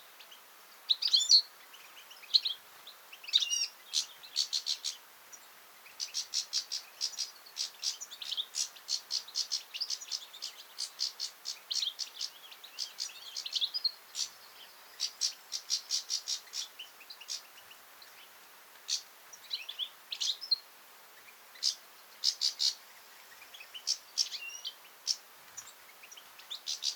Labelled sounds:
European Goldfinch (Carduelis carduelis)